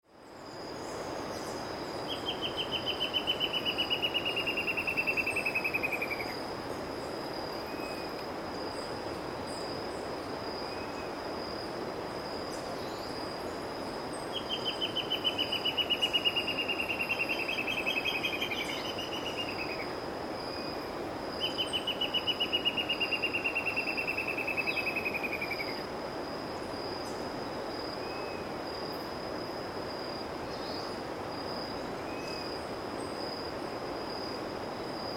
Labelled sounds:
White-browed Antbird (Myrmoborus leucophrys)
- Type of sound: song
- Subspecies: erythrophrys
- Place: Paramo de Tama, Rio Frio/Rio Negro valley (Tachira), Venezuela
- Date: 2008-08-08